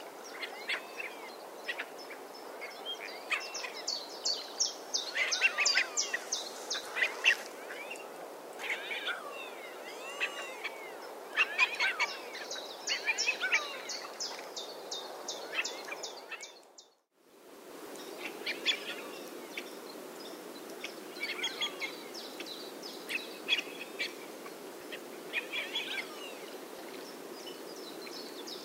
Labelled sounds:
Common Pochard (Aythya ferina)
- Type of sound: Courtship calls